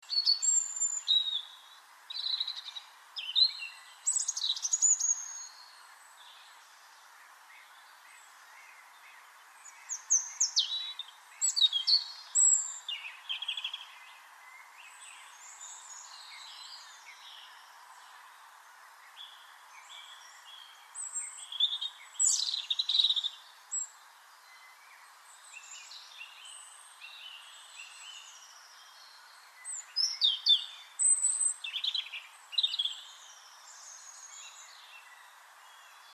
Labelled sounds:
European Robin (Erithacus rubecula)
- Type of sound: song
- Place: Königstuhl Heidelberg, Germany
- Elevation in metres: 220
- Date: 2019-02-22 17:28